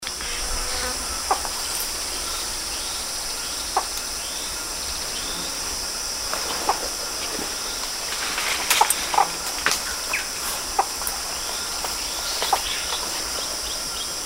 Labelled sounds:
Green-billed Malkoha (Phaenicophaeus tristis)
- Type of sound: call
- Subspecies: tristis
- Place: Kaeng Krachan National Park, Panoenthung Campsite, Km 30-32, Phetchaburi, Thailand
- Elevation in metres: 970
- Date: 2012-01-25
- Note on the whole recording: continued making this 'tuck' note after playback of XC94091, though it did move closer